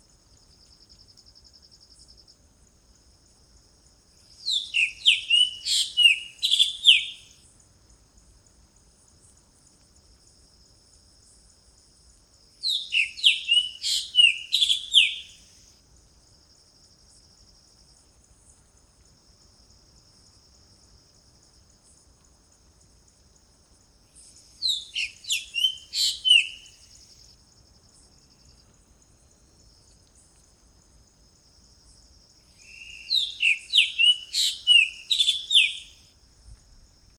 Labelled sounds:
Black Drongo (Dicrurus macrocercus)
- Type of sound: call